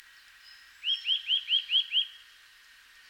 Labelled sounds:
Eurasian Nuthatch (Sitta europaea)
- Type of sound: song
- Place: Toulouse, Haute-Garonne, Occitanie, France
- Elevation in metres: 140
- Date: 2018-03-28 10:41
- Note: Tascam DR05 and Wildtronics parabole. Only one song